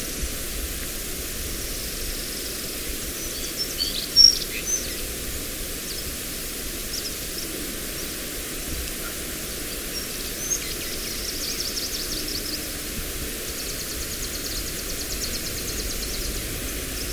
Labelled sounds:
White-throated Redstart (Phoenicurus schisticeps)
- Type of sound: song
- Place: Mengbi Shan, Maerkang-Balangshan highway, Sichuan, China
- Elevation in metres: 4100
- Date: 2015-06-04 16:00